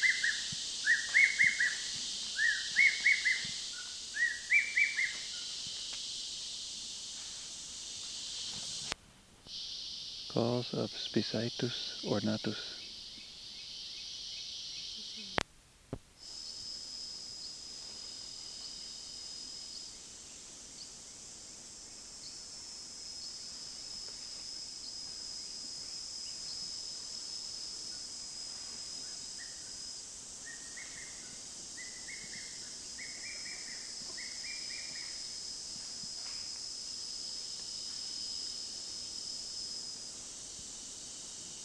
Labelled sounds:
Ornate Hawk-Eagle (Spizaetus ornatus)
- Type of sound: call